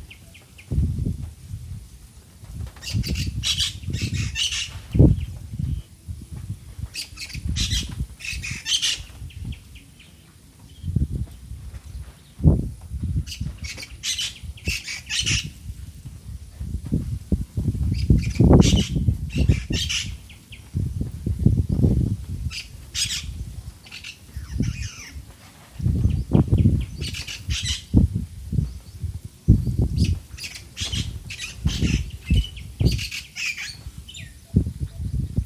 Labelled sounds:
Short-tailed Parrot (Graydidascalus brachyurus)